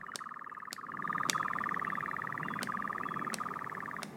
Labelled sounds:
European Nightjar (Caprimulgus europaeus)
- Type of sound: flight call, song
- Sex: male
- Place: Bernissart, Hainaut, Wallonie, Belgium
- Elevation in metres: 20
- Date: 2021-07-06 22:35
- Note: Singing while in flight. Due to fact this specie is endangered in Wallonia, to avoid disturbances, the location of the recording is not correct (this my my home, not far from the recording). For the correct location for conservation or scientific purposes, contact me in order to get the coordinates. Recorded with ME66 and Mixpre3. Not edited recording. Same as XC661830, XC661831, XC661832